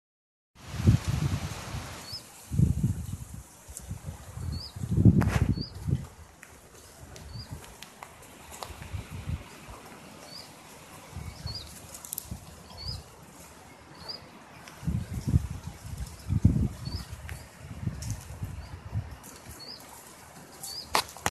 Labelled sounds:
Common Chiffchaff (Phylloscopus collybita)
- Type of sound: call
- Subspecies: tristis
- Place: Abraq Al-Habari, Al Jahrah, KW, Kuwait
- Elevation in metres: 240
- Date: 2016-01-10 10:30